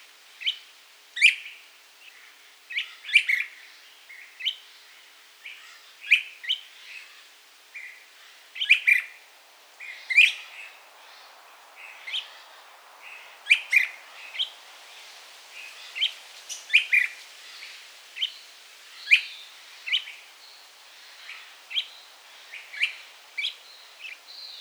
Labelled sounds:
Brown-crested Flycatcher (Myiarchus tyrannulus)
- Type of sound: call